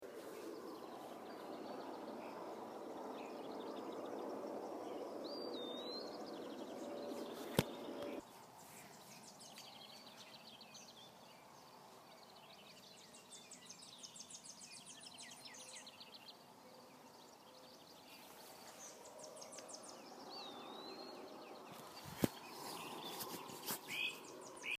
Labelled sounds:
Eastern Wood Pewee (Contopus virens)
- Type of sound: song
- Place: Center (near Jetmore), Hodgeman County, Kansas, United States
- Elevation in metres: 700
- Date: 2014-05-23 07:00